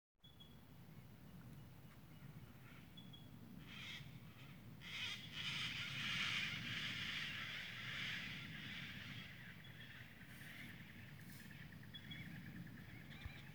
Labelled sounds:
Gang-gang Cockatoo (Callocephalon fimbriatum)
- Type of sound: flight call
- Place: Bellawongarah, Shoalhaven City Council, New South Wales, Australia
- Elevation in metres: 380
- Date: 2018-04-10 07:35
- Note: 18 male and female Gang-gangs were seen in flight and perched. In appropriate habitat 350m asl on Berry Mountain. Recording of birds as flying off from a quick stop in tall eucalypts on fringe of rainforest. Spotted Pardalote heard several times on the recording. Moderately common at this location. Recorded from Android Galaxy 7 phone